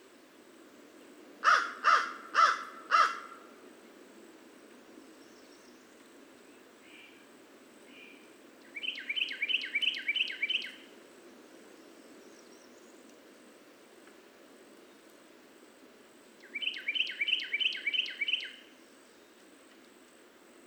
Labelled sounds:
American Crow (Corvus brachyrhynchos)
- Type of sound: call